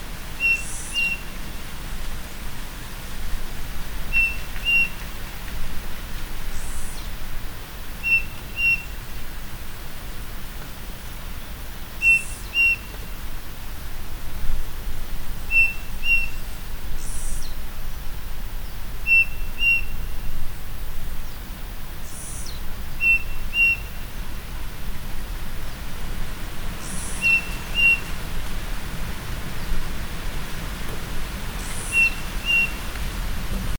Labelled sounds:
Striped Cuckoo (Tapera naevia)
- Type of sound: song